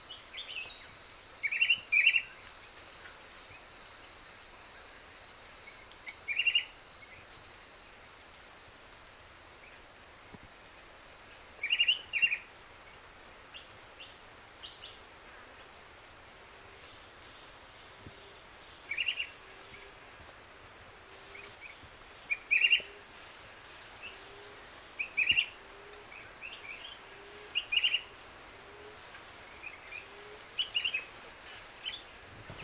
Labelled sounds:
Black-crested Bulbul (Rubigula flaviventris)
- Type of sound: song
- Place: eBird hotspot: Lung Sin's Hide, Kaeng Krachan, Thailand
- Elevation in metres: 200
- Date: 2020-06-12 16:00
- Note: Recorded with my ZOOM H5 Handy Recorder. High Pass Filter applied with Audacity Bird singing and we can hear very weak how another bird is answering